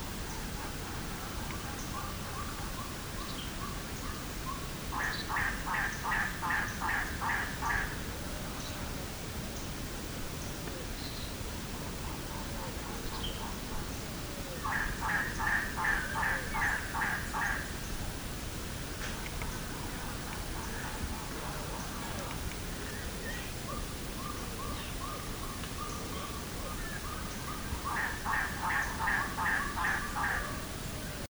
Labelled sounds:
Elegant Trogon (Trogon elegans)
- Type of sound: song